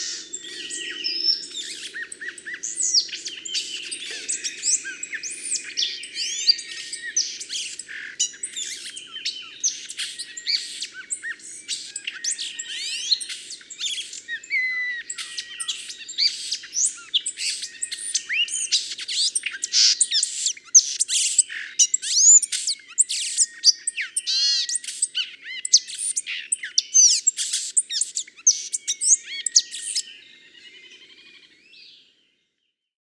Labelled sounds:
Violaceous Euphonia (Euphonia violacea)
- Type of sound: song